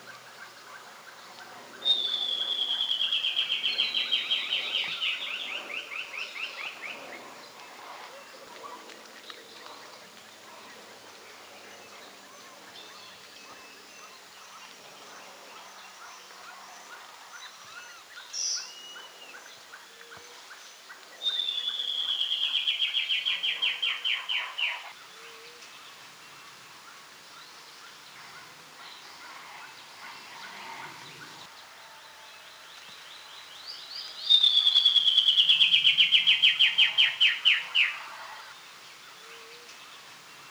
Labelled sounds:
White-bellied Antbird (Myrmeciza longipes)
- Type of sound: song
- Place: Quebrada Madrigal, Cambao, Cundinamarca, Colombia
- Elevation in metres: 220
- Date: 2022-08-06 9:57